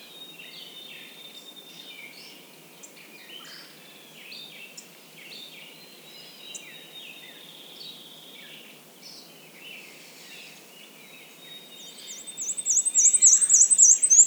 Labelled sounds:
Black-and-white Warbler (Mniotilta varia)